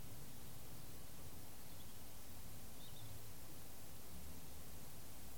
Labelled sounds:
European Robin (Erithacus rubecula)
- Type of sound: song
- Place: Amersfoort, Graaf Janlaan, Utrecht, Netherlands
- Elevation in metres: 10
- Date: 2019-02-13 04:30